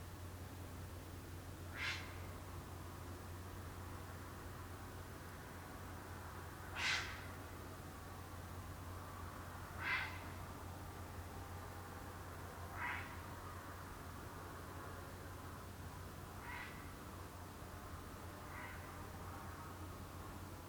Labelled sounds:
Grey Heron (Ardea cinerea)
- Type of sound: flight call, nocturnal flight call
- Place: Middelburg, Middelburg, Zeeland, Netherlands
- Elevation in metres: 0
- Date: 2020-05-16 2:28